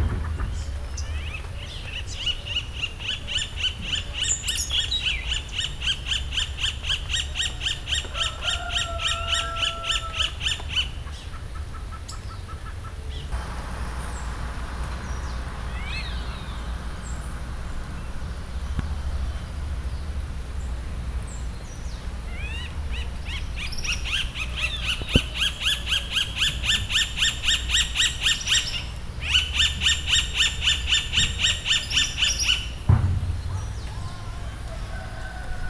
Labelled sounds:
Roadside Hawk (Rupornis magnirostris)
- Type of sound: song